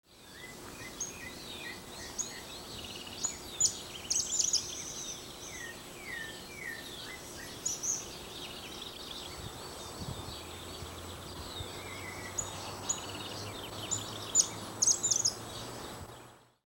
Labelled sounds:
Cattle Tyrant (Machetornis rixosa)
- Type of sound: call, song
- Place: Figueiras - Pelotas, Rio Grande do Sul, Brazil
- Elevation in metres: 0
- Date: 2006-12-23 06:05